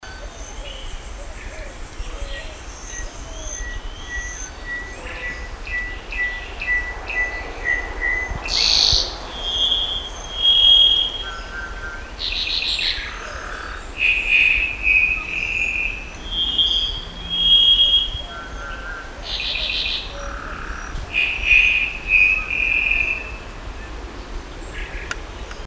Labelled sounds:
Cuban Solitaire (Myadestes elisabeth)
- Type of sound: song
- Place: Sendero Maravillas de Vinales, Cuba
- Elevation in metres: 200
- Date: 2012-04-02